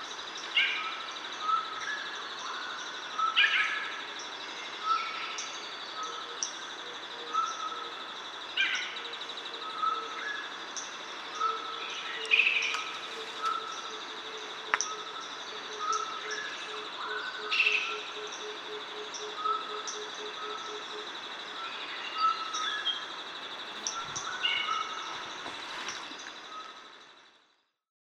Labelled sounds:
Yellow-streaked Greenbul (Phyllastrephus flavostriatus)
- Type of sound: call